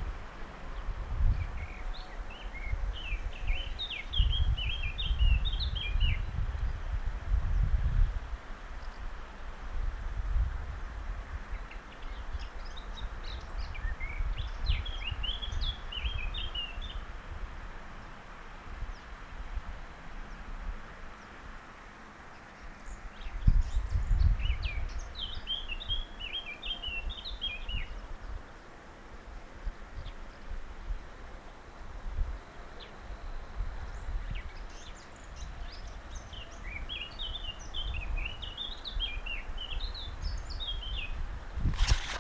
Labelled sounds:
Eurasian Blackcap (Sylvia atricapilla)
- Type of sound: song